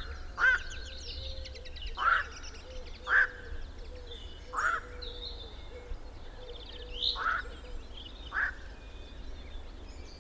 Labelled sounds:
Black-crowned Night Heron (Nycticorax nycticorax)
- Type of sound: call